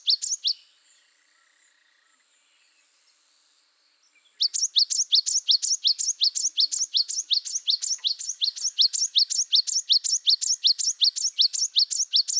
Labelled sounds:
Japanese Tit (Parus minor)
- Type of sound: song